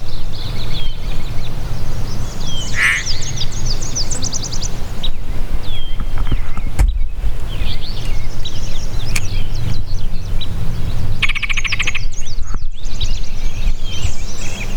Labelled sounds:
Yellow-breasted Chat (Icteria virens)